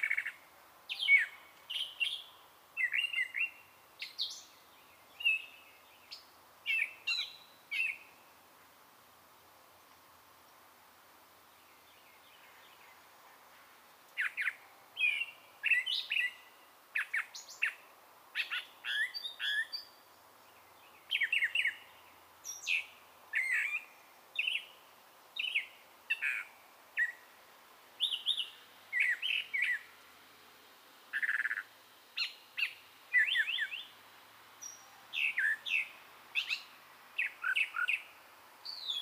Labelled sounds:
Brown Thrasher (Toxostoma rufum)
- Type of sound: song